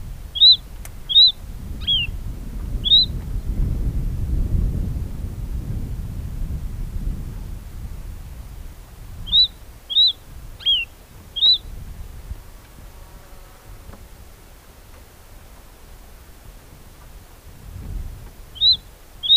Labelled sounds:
White-bridled Finch (Melanodera melanodera)
- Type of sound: song